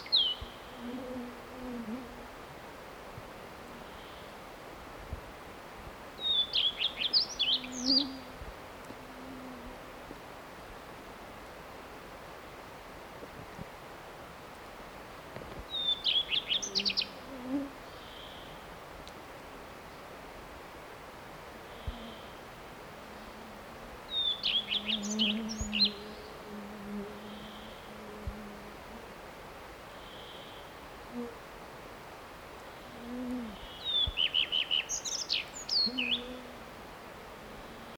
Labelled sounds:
Common Redstart (Phoenicurus phoenicurus)
- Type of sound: song